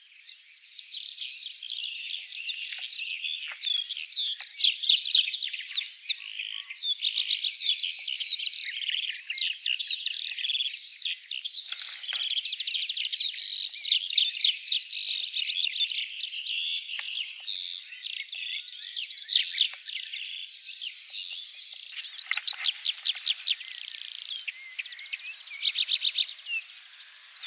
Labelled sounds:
Tree Pipit (Anthus trivialis)
- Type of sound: song